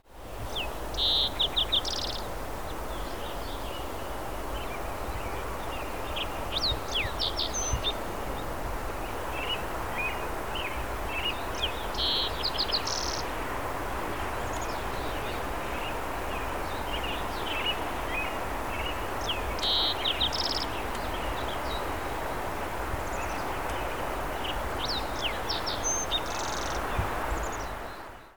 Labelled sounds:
Green-tailed Towhee (Pipilo chlorurus)
- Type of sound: song
- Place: Old La Veta Pass, Huerfano County, Colorado, United States
- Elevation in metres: 2800
- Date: 2016-06-11 18:44